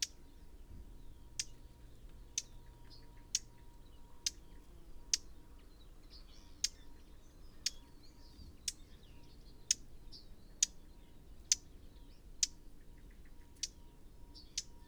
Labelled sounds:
Eurasian Blackcap (Sylvia atricapilla)
- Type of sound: call